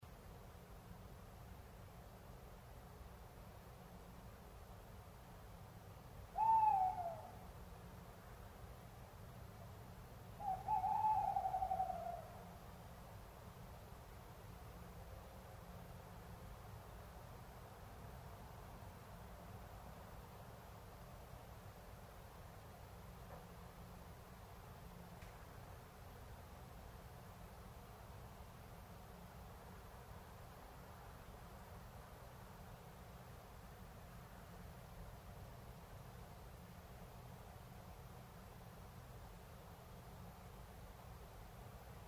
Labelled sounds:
Tawny Owl (Strix aluco)
- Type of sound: song
- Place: Córdoba, Córdoba, Andalucía, Spain
- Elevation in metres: 110
- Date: 2018-02-19